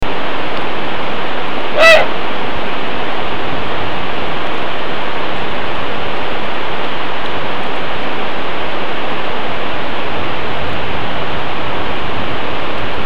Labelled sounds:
Eurasian Eagle-Owl (Bubo bubo)
- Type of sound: call
- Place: Cavigliano, Locarno, Ticino, Switzerland
- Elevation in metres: 400
- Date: 2019-03-18 00:30